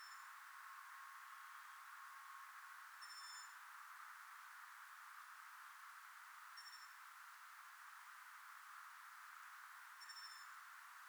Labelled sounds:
Long-eared Owl (Asio otus)
- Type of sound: begging call